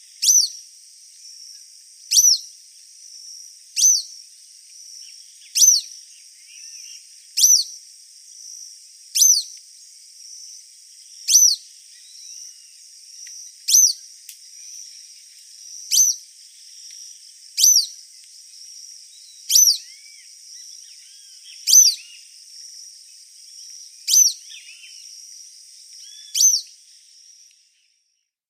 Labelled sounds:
Social Flycatcher (Myiozetetes similis)
- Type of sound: call
- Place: Reserva Ecológica de Guapi Açu (REGUA), RJ, Brazil
- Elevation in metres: 30
- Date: 2015-09-28 17:30